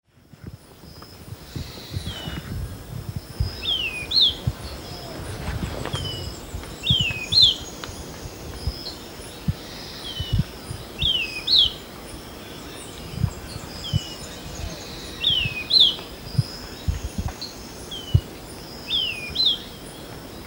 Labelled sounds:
Golden-faced Tyrannulet (Zimmerius chrysops)
- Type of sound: dawn song
- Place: Carchi: Chilma, Ecuador
- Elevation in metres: 2225
- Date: 2002-03-02 06:35